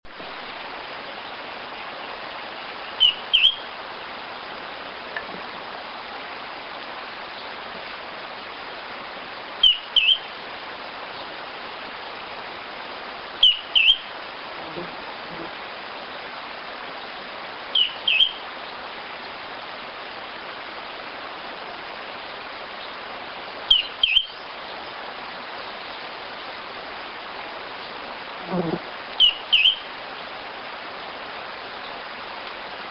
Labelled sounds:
Ferruginous Antbird (Drymophila ferruginea)
- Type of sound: song
- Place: Agrião, Parque Nacional da Serra do Itajaí, Presidente Nereu, Santa Catarina, Brazil
- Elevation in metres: 500
- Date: 2007-08-12